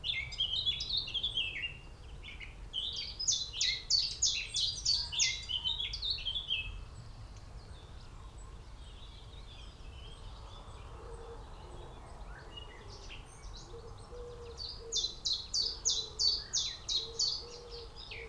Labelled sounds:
Common Chiffchaff (Phylloscopus collybita)
- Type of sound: song